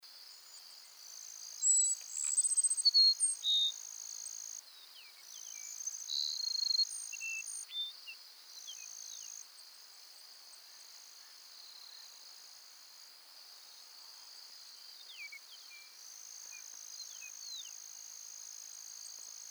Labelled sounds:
Cassin's Sparrow (Peucaea cassinii)
- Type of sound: flight song, song
- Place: Rodeo, Hidalgo County, New Mexico, United States
- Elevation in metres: 1200
- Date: 2011-07-30 08:48
- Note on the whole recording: 1st and 3rd flight songs by same bird, 2nd song by a different bird, then a chatter song in interaction by the two